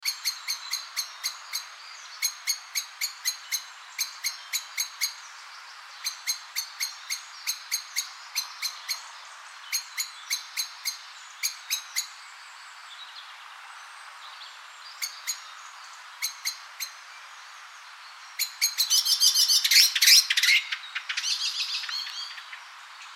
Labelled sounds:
Common Blackbird (Turdus merula)
- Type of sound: alarm call
- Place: Schortens, Friesland, Niedersachsen, Klosterpark Östringfelde, Germany
- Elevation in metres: 10
- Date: 2015-02-26 18:13